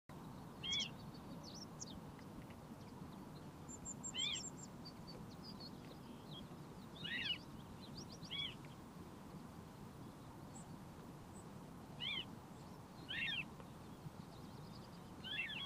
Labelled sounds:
Western Marsh Harrier (Circus aeruginosus)
- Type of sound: call
- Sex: female, male
- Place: Brandenburg (near Spreenhagen), Brandenburg, Germany
- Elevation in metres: 40
- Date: 2017-04-09 07:20